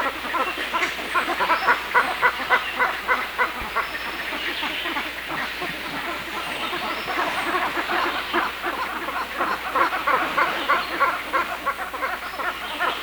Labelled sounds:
Boat-billed Heron (Cochlearius cochlearius)
- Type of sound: call